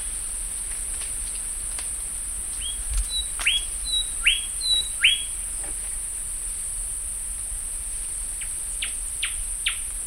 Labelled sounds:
Rusty-breasted Whistler (Pachycephala fulvotincta)
- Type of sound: song